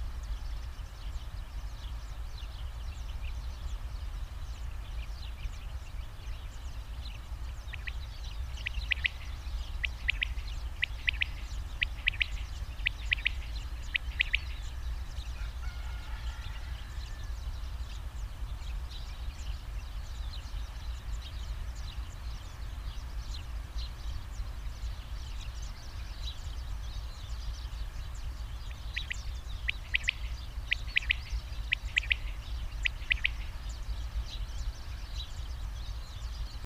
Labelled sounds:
Common Quail (Coturnix coturnix)
- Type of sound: song